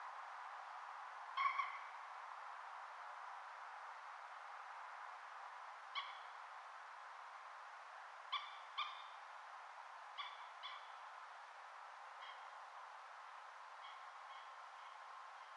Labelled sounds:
Common Moorhen (Gallinula chloropus)
- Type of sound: nocturnal flight call
- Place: Montpellier, Hérault, Languedoc-Roussillon, France
- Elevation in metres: 50
- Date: 2020-04-01 04:30